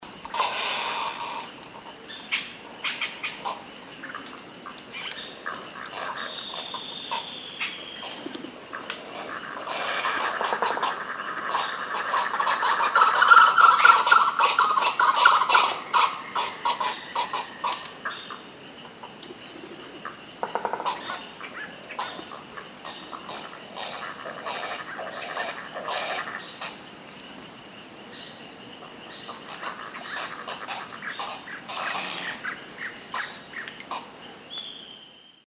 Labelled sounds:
Greater Ani (Crotophaga major)
- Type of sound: call, song
- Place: Boa Vista, Roraima, Brazil
- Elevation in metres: 75
- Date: 2001-07-11 09:45
- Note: Ilha S‹o JosŽ, 20 km upstream from Boa Vista on Rio Branco. Beside flooded area